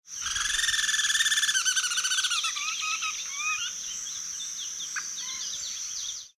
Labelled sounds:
Apical Flycatcher (Myiarchus apicalis)
- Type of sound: call
- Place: Mana Dulce, Cundinamarca, Colombia
- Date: 2010-01-05 09:15